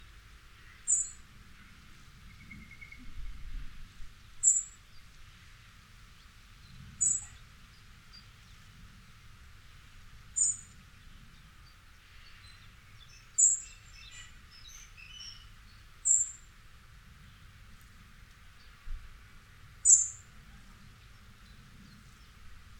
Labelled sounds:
European Robin (Erithacus rubecula)
- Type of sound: call
- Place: Arrondissement d'Orléans (near Chécy), Loiret, Centre-Val de Loire, France
- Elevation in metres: 110
- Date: 2023-09-18 09:00